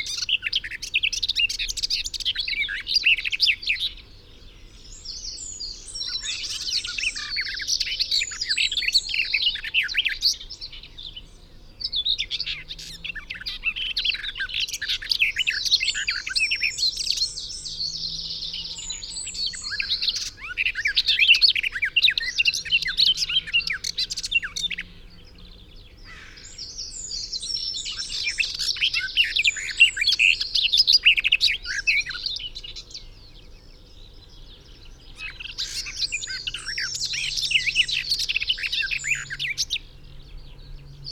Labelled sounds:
Garden Warbler (Sylvia borin)
- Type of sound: song